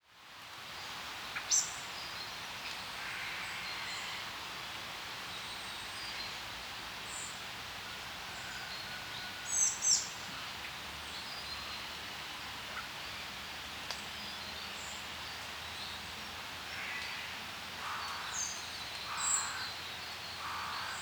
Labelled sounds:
Common Blackbird (Turdus merula)
- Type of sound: begging call, call
- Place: Gemeinde Schlins (near Schlins), Feldkirch, Vorarlberg, Austria
- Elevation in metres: 550
- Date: 2021-07-14 07:30